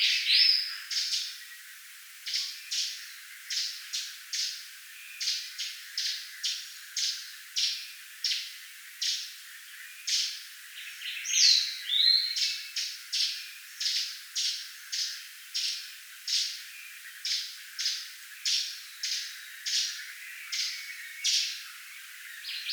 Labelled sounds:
Evergreen Forest Warbler (Bradypterus lopezi)
- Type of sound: call